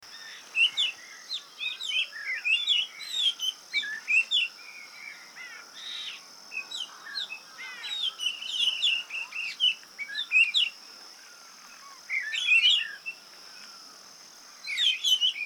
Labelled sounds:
Rufous-necked Laughingthrush (Pterorhinus ruficollis)
- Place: Yongkola, Bhutan
- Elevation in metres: 1600
- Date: 2023-04-26 17:30
- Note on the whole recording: Minimal cleanup of transients using Spectral Layers and reduction of low pitch noise